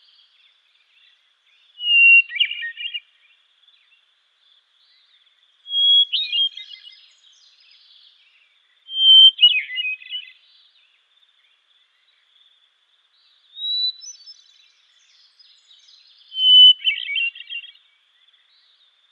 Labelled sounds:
Hermit Thrush (Catharus guttatus)